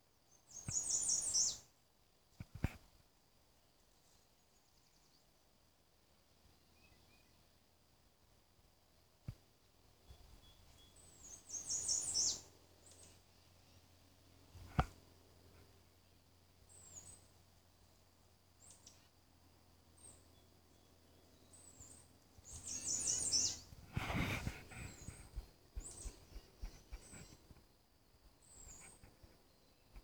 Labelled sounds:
American Redstart (Setophaga ruticilla)
- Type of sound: song
- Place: South Kingstown, Washington County, Rhode Island, United States
- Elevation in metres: 10
- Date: 2015-06-05 08:59